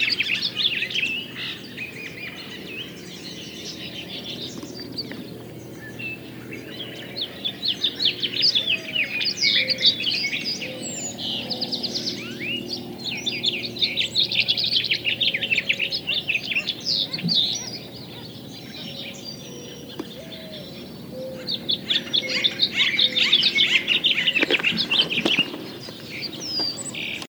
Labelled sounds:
Lark Sparrow (Chondestes grammacus)
- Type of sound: song